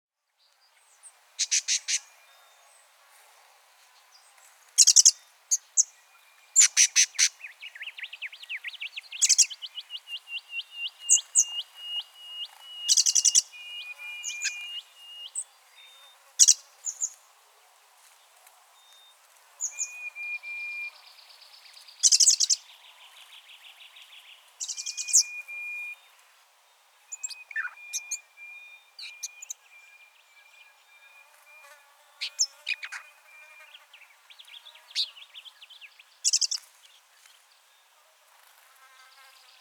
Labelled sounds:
Inland Thornbill (Acanthiza apicalis)
- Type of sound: call, song
- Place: Nombinnie Nature Reserve, New South Wales, Australia
- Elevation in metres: 160
- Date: 2021-10-08 09:30